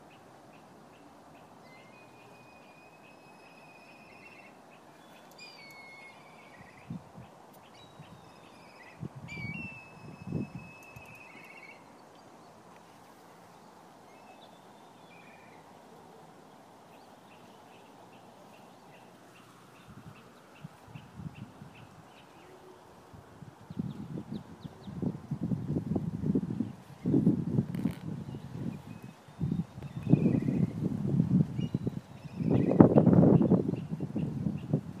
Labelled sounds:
Black Kite (Milvus migrans)
- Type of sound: call
- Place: Nairobi, Nairobi County, Kenya
- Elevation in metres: 1800
- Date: 2017-04-16 17:30
- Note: Three or four black kites on a number of jacaranda trees calling out to each other. There is bird in the background but the sound of the black kites is almost like the whinny of a horse